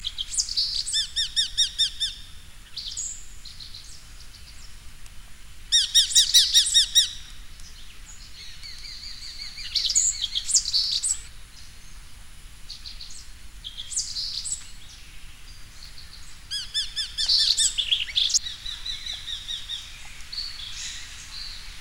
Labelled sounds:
Bat Falcon (Falco rufigularis)
- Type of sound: call
- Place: Palenque ruins, Chiapas 50 -, Mexico
- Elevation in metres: 200
- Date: 2003-04-08 09:00